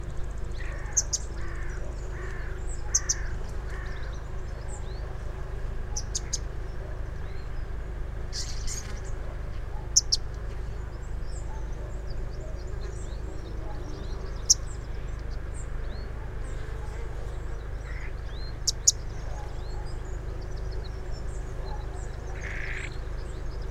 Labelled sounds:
Spotted Flycatcher (Muscicapa striata)
- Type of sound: alarm call
- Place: Ireland (near Mallow), Cork, County Cork, Ireland
- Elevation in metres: 60
- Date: 2021-07-18 13:00